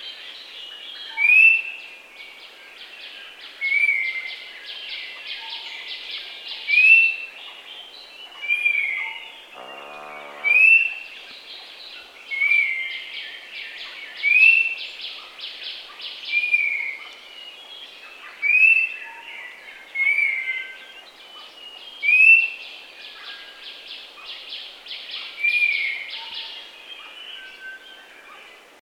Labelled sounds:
White-chested Alethe (Chamaetylas fuelleborni)
- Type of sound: song